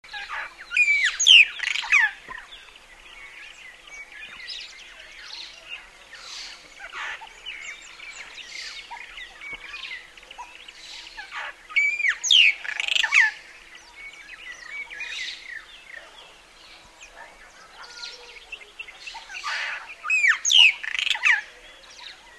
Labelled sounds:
Rüppell's Starling (Lamprotornis purpuroptera)
- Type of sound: song
- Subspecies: purpuroptera
- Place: Rwakobo Lodge, Uganda
- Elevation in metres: 1325
- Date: 2015-09-11 08:56